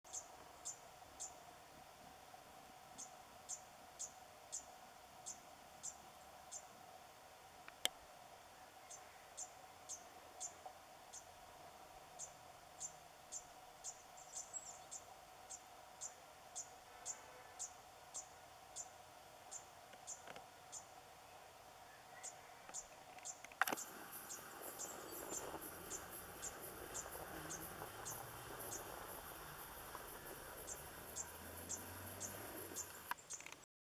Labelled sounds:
Sparkling Violetear (Colibri coruscans)
- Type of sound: song
- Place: Murillo, Tolima, Colombia
- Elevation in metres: 3000
- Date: 2014-03-18 09:30